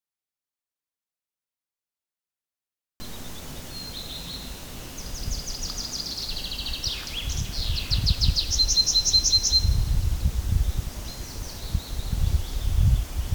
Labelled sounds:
Tree Pipit (Anthus trivialis)
- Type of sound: song
- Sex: male
- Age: adult
- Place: Gmina Powidz (near Polanowo), Powiat słupecki, wielkopolskie, Poland
- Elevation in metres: 110
- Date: 2019-06-16 07:00